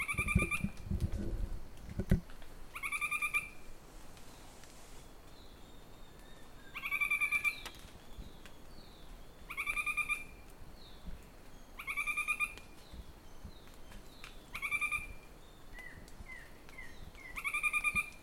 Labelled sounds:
White-crowned Tapaculo (Scytalopus atratus)
- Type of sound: song
- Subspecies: atratus
- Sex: male
- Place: Macanal, Boyacá, Colombia
- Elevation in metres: 1986
- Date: 2019-12-08 06:00